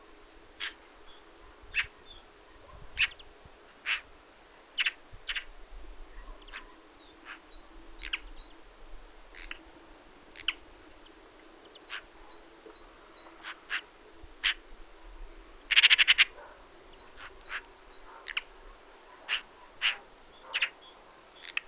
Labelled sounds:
Eurasian Magpie (Pica pica)
- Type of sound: alarm call